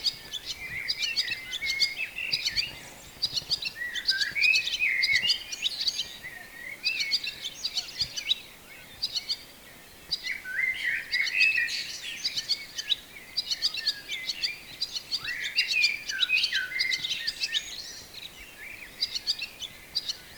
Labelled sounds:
Barn Swallow (Hirundo rustica)
- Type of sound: song
- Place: Gedser, Danmarksgade, Denmark
- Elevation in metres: 8
- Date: 2014-05-24 04:11